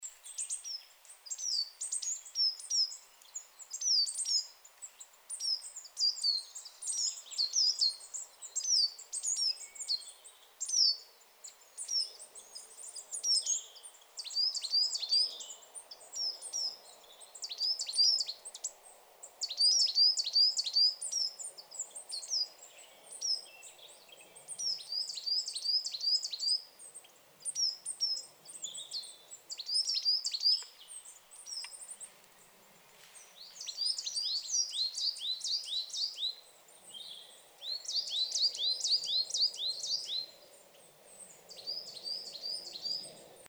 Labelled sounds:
Coal Tit (Periparus ater)
- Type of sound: call, song
- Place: Northaw, Herts, United Kingdom
- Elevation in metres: 120
- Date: 2016-04-28 14:23